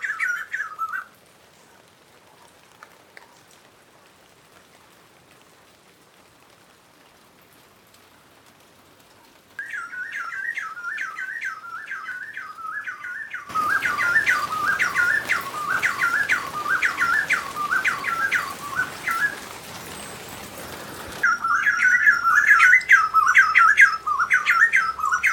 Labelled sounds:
Black-breasted Wood Quail (Odontophorus leucolaemus)